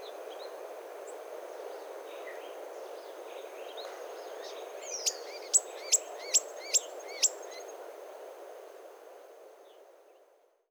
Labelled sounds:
Baird's Flycatcher (Myiodynastes bairdii)
- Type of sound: call